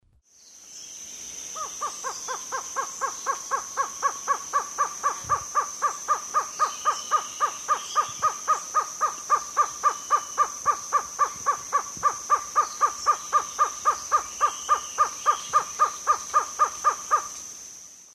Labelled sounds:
Slaty-tailed Trogon (Trogon massena)
- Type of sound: song?
- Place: La Bodega, Nicaragua
- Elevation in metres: 0
- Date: 1993-02-18 07:00